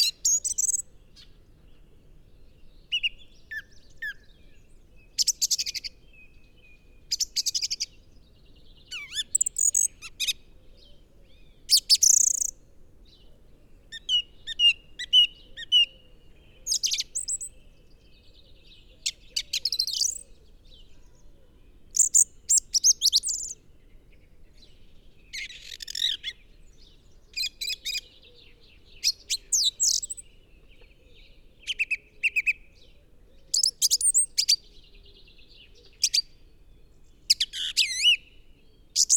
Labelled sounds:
Song Thrush (Turdus philomelos)